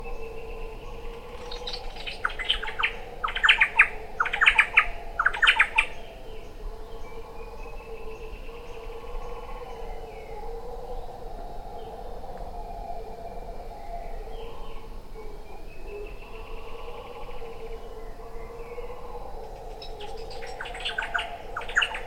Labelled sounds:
Thrush-like Wren (Campylorhynchus turdinus)
- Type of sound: song
- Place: Serra dos Carajás. Grota Funda road, Brazil
- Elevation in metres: 240
- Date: 2021-08-17 07:00